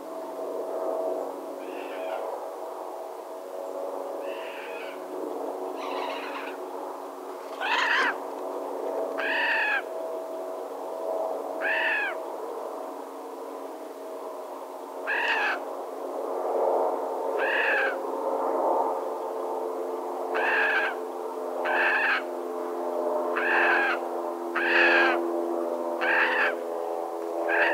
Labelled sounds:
Eurasian Jay (Garrulus glandarius)
- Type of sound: call